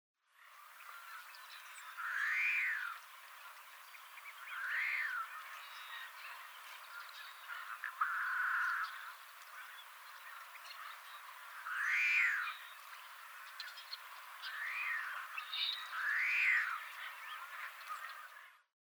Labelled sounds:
Tricolored Blackbird (Agelaius tricolor)
- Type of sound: song
- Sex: male
- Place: Black Canyon Rd, near Ramona, San Diego Co, California, United States
- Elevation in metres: 700
- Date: 2012-04-16 12:08
- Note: Tricolored Blackbird songs from a mix-species blackbird and starling flock Ranch grasslands